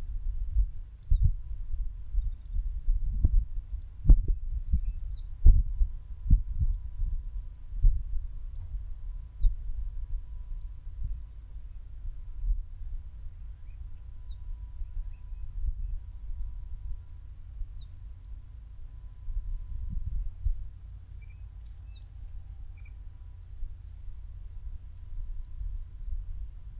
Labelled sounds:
Solitary Sandpiper (Tringa solitaria)
- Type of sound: song